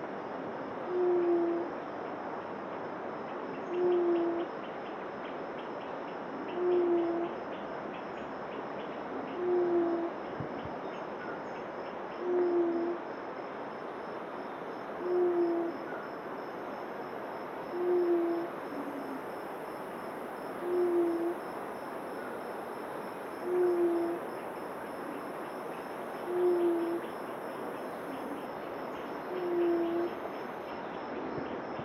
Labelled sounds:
Ruddy Quail-Dove (Geotrygon montana)
- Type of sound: song